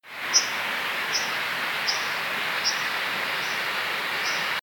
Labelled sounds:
White-throated Dipper (Cinclus cinclus)
- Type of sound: flight call
- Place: Sabugal e Aldeia de Santo António (near Sabugal), Sabugal, Guarda, Portugal
- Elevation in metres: 750
- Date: 2020-01-25 17:30